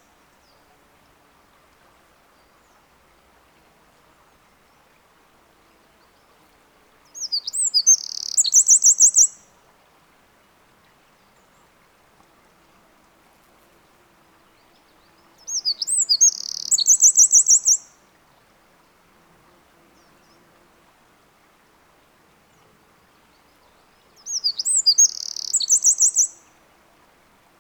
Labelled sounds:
Eurasian Wren (Troglodytes troglodytes)
- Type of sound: song